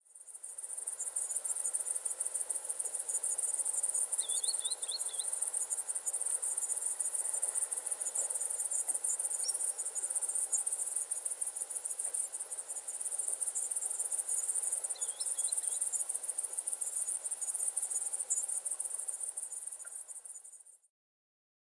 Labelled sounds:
Green Sandpiper (Tringa ochropus)
- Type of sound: nocturnal flight call
- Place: Landsort, Nynäshamn Municipality, Stockholms län, Sweden
- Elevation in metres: 10
- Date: 2021-08-21 00:30